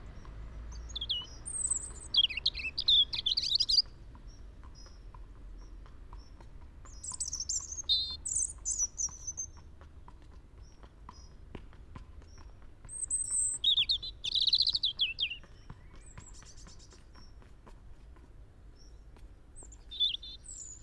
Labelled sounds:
European Robin (Erithacus rubecula)
- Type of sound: song
- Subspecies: melophilus
- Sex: male
- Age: adult
- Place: Ryedale District (near Helperthorpe), North Yorkshire, England, United Kingdom
- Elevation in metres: 80
- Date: 2020-01-28 06:36
- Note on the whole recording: Robin song ... parabolic ... not filtered ... background noise ... plus horse and rider